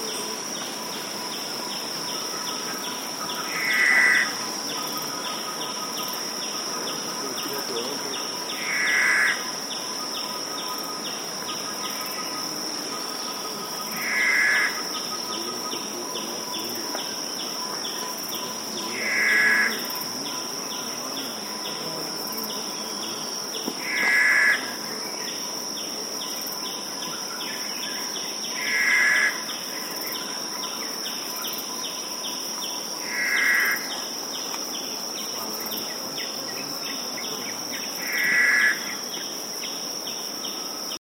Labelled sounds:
Willard's Sooty Boubou (Laniarius willardi)
- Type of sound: call